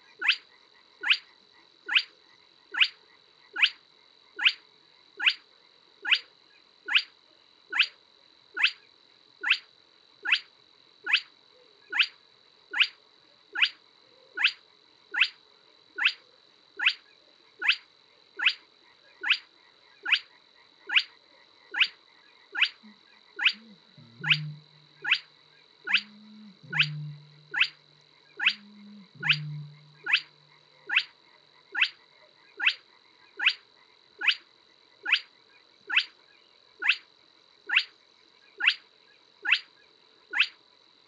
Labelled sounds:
Spotted Crake (Porzana porzana)
- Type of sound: song